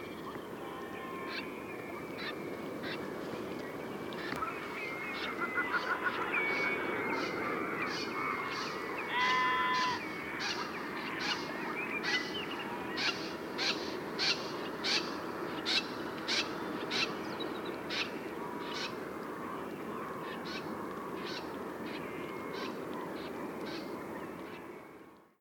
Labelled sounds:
Common Snipe (Gallinago gallinago)